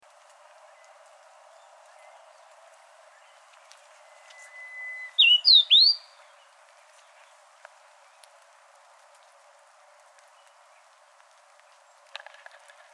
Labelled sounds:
Brown-flanked Bush Warbler (Horornis fortipes)
- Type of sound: song
- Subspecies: davidianus
- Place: Xixi Wetland, Hangzhou Shi, Zhejiang Sheng, China
- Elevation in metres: 10
- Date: 2012-06-26 06:30